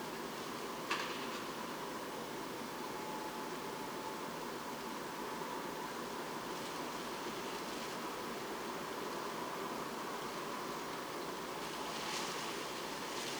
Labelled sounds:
Ortolan Bunting (Emberiza hortulana)
- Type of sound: nocturnal flight call